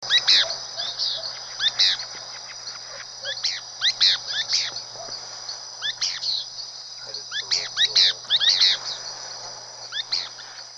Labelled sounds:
Pale-breasted Spinetail (Synallaxis albescens)
- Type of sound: song
- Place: San Vito de Coto Brus, Puntaneras, Costa Rica